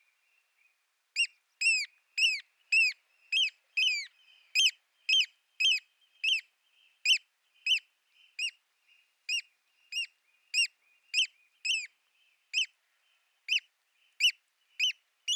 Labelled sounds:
Eurasian Oystercatcher (Haematopus ostralegus)
- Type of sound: alarm call
- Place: Portmahomack, Highland, Scotland, United Kingdom
- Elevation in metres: 0
- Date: 2017-08-15 10:30